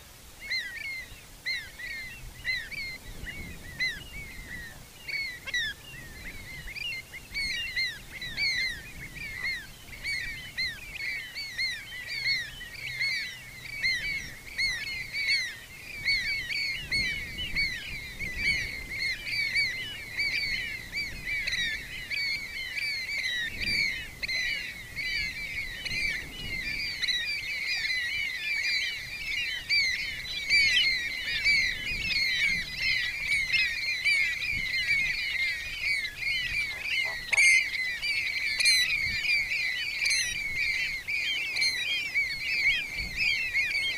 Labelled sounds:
Pied Avocet (Recurvirostra avosetta)
- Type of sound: alarm call